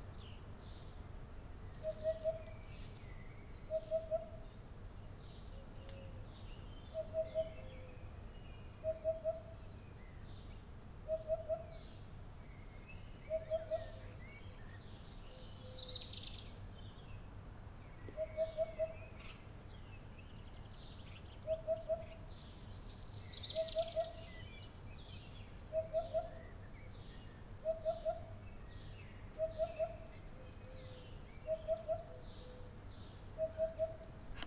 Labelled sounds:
Eurasian Hoopoe (Upupa epops)
- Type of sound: song